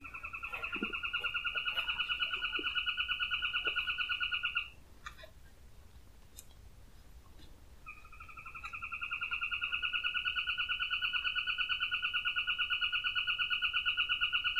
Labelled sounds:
Narino Tapaculo (Scytalopus vicinior)
- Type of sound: call, song
- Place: DMI Arrayanal (Sector la Linda) Mistrato, Risaralda, Colombia
- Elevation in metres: 1800
- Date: 2016-07-03 15:00